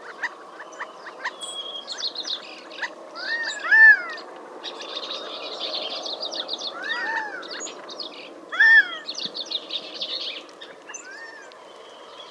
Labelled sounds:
Gambel's Quail (Callipepla gambelii)